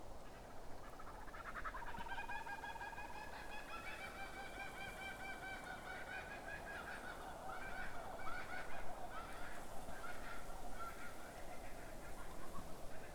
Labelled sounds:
Laughing Kookaburra (Dacelo novaeguineae)
- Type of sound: song
- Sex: male
- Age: adult
- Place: Beeliar, City of Cockburn, Western Australia, Australia
- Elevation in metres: 10
- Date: 2023-09-24 09:20